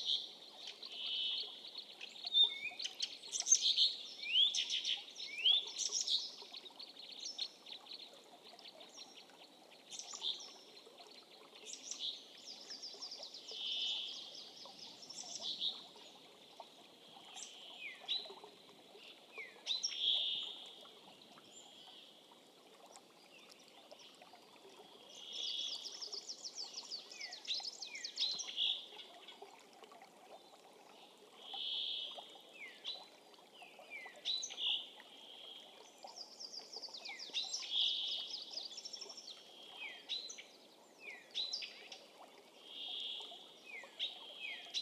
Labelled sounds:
Blyth's Reed Warbler (Acrocephalus dumetorum)
- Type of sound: song